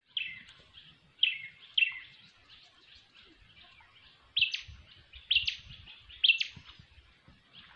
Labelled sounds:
Singing Cisticola (Cisticola cantans)
- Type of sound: song
- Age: adult
- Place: Karura Forest, Nairobi, Kenya
- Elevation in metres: 1700
- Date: 2021-09-16 9:52
- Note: sounds strangely at the first few seconds of the recording